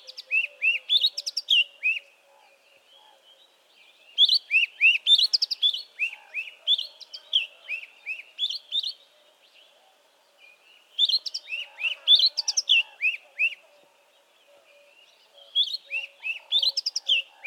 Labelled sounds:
White-browed Scrub Robin (Cercotrichas leucophrys)
- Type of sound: song